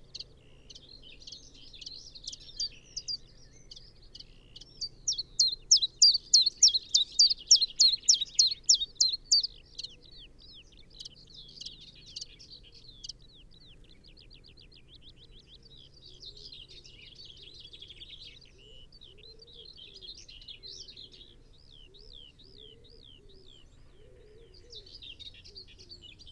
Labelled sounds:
Common Chiffchaff (Phylloscopus collybita)
- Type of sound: song